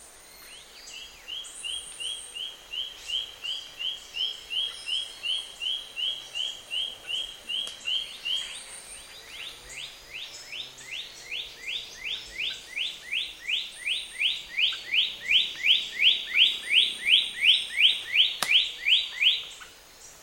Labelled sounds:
Rufous Paradise Flycatcher (Terpsiphone cinnamomea)
- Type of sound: song
- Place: PICOP, Bislig, Mindanao, Philippines
- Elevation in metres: 160
- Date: 2015-01-24 15:30